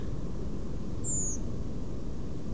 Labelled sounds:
Redwing (Turdus iliacus)
- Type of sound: flight call, nocturnal flight call
- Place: Great Britain (near Hunmanby), North Yorkshire, England, United Kingdom
- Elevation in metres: 60
- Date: 2020-12-12 22:00